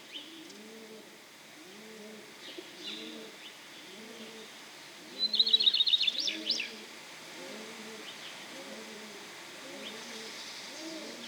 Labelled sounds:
Common Redstart (Phoenicurus phoenicurus)